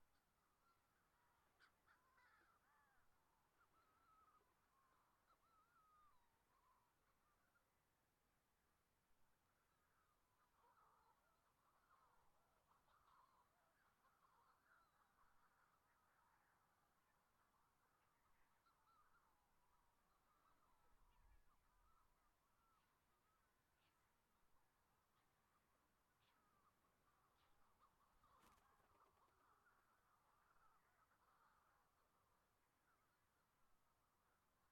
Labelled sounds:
Manx Shearwater (Puffinus puffinus)